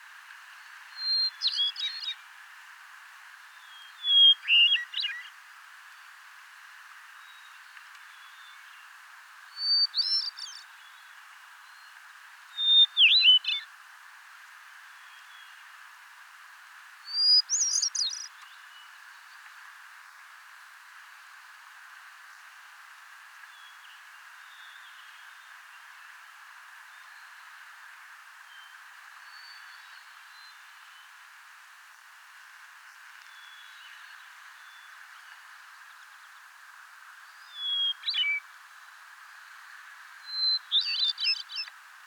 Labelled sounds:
Hermit Thrush (Catharus guttatus)
- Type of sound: song
- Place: Loomis, Okanogan County, Washington, United States
- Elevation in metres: 1800
- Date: 2021-06-22 10:46